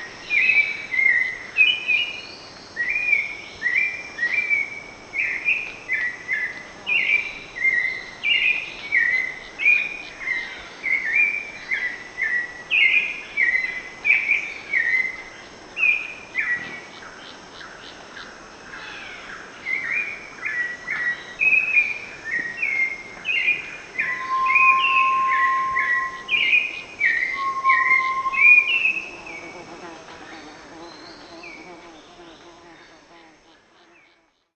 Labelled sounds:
Hauxwell's Thrush (Turdus hauxwelli)
- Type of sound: song